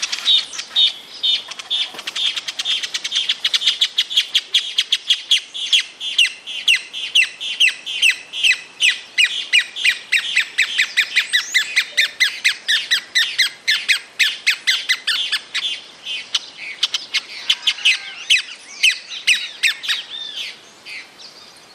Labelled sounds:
Caatinga Cacholote (Pseudoseisura cristata)
- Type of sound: song
- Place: Sítio Pau Preto, Potengi-CE, Ceará, Brazil
- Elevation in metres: 550
- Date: 2019-01-06 14:33